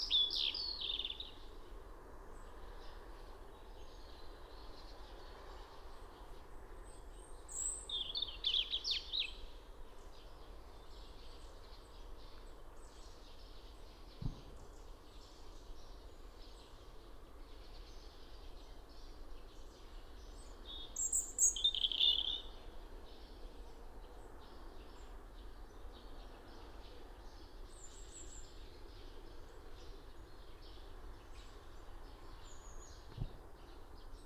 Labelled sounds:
European Robin (Erithacus rubecula)
- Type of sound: song